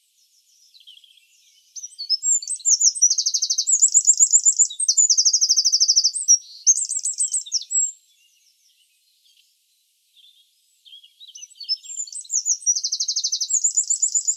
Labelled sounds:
Eurasian Wren (Troglodytes troglodytes)
- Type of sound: song
- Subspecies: koenigi
- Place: Évisa, Corse-du-Sud, Corse, France
- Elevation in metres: 1200
- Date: 2015-05-09 08:30